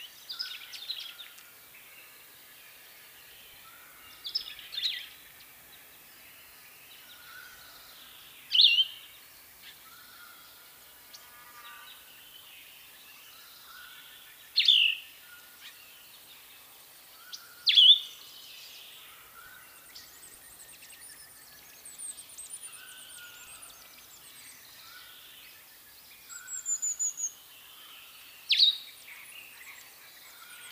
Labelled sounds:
Cassin's Vireo (Vireo cassinii)
- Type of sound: song